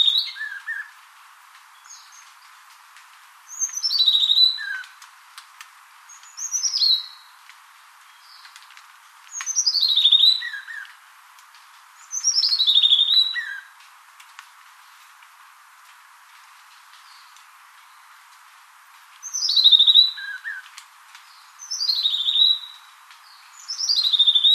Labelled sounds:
White-breasted Wood Wren (Henicorhina leucosticta)
- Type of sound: song